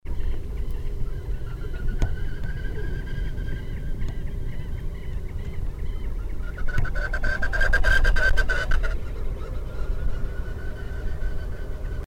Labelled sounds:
Magellanic Snipe (Gallinago magellanica)
- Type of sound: winnowing
- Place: Estero Lampa, Chile
- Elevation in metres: 450
- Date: 2006-08-27
- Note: winnowing display